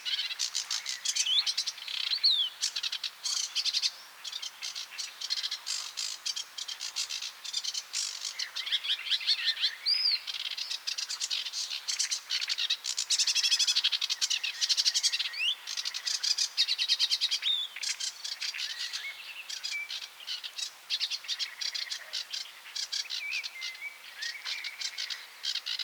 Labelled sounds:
Sedge Warbler (Acrocephalus schoenobaenus)
- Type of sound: song